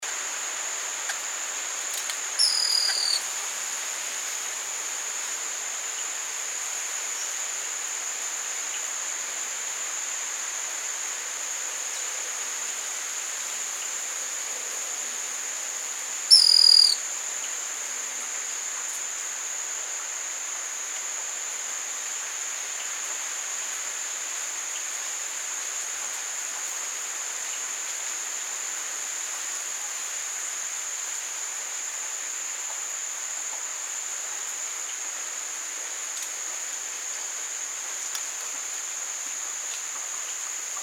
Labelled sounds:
Plain Inezia (Inezia inornata)
- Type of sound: call
- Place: Cercado, Beni Department, Bolivia
- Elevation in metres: 160
- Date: 2013-09-04 11:00
- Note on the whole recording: Probable response to Glaucidium scold recording from one of two birds about 4-5m up in tree with dense vines in secondary gallery forest